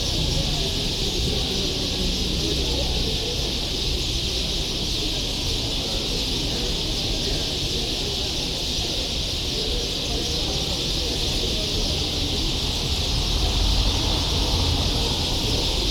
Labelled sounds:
House Sparrow (Passer domesticus)
- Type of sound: song